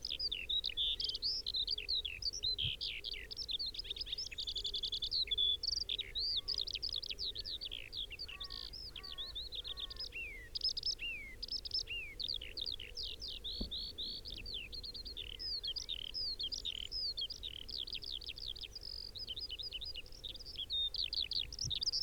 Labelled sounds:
Eurasian Skylark (Alauda arvensis)
- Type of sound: song